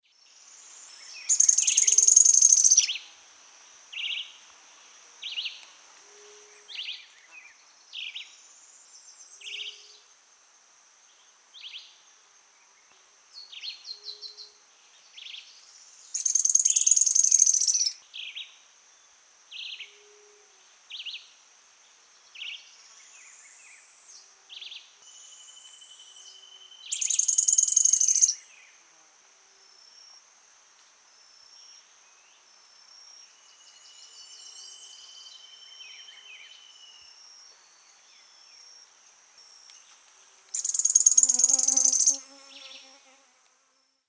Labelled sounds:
Olive Spinetail (Cranioleuca obsoleta)
- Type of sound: song
- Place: Santa Ines, San Rafael, Itapua, Paraguay
- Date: 2001-11-23